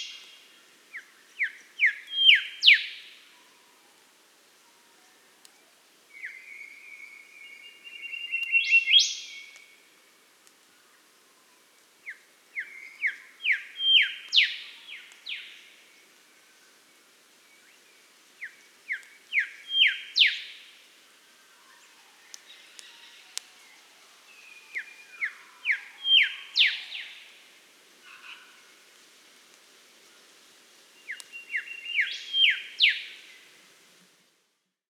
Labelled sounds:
Western Whistler (Pachycephala fuliginosa)
- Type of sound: song